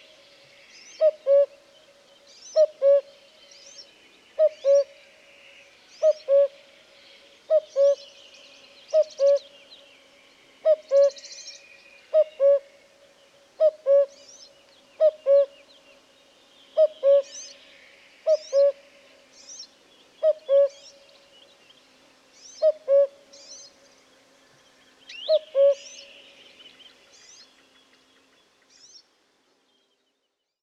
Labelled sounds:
Common Cuckoo (Cuculus canorus)
- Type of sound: song